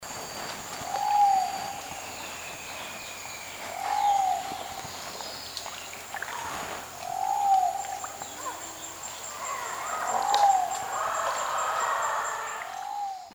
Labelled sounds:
Ruddy Pigeon (Patagioenas subvinacea)
- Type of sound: call
- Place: Anavilhanas Archipelago, Brazil
- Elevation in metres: 90
- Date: 2001-07-02